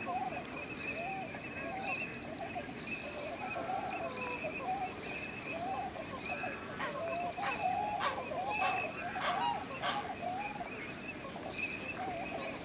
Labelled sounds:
Tundra Swan (Cygnus columbianus)